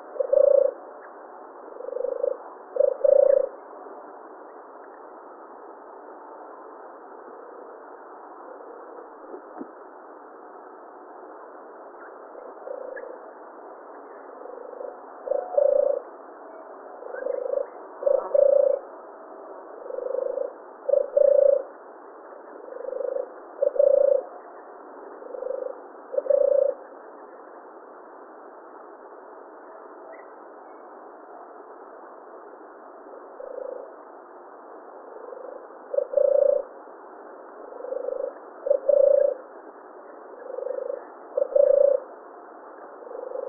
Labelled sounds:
European Turtle Dove (Streptopelia turtur)
- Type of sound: song